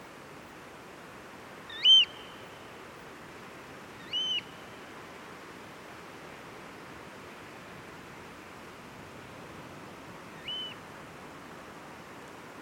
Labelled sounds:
Eurasian Oystercatcher (Haematopus ostralegus)
- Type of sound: nocturnal flight call
- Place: Carolles, Manche, Normandie, France
- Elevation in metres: 60
- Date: 2021-09-30 04:00